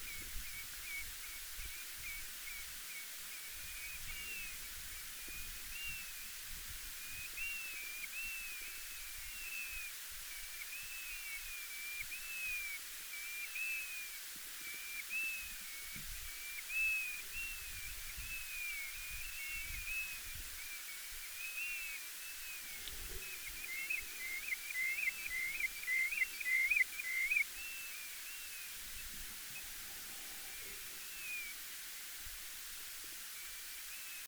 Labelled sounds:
European Golden Plover (Pluvialis apricaria)
- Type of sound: song